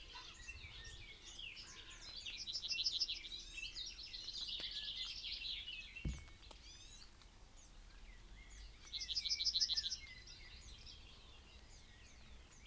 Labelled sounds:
Yellowhammer (Emberiza citrinella)
- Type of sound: song